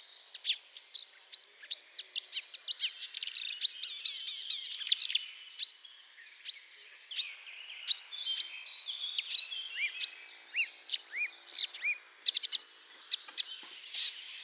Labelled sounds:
Marsh Warbler (Acrocephalus palustris)